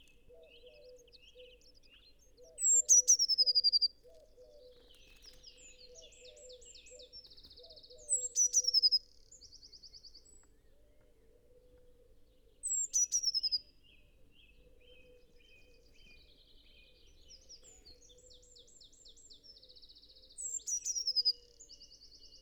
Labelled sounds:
Eurasian Blue Tit (Cyanistes caeruleus)
- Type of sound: song
- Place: Ryedale District (near Helperthorpe), North Yorkshire, England, United Kingdom
- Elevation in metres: 80
- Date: 2016-05-14 04:54